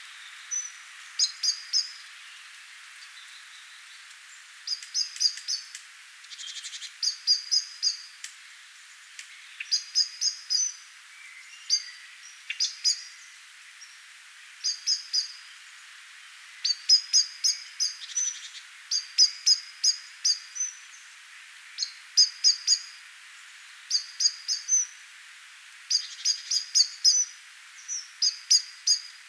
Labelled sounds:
Common Blackbird (Turdus merula)